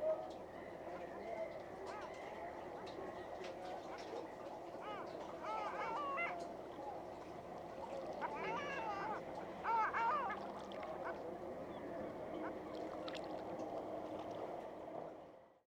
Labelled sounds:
Long-tailed Duck (Clangula hyemalis)
- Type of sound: song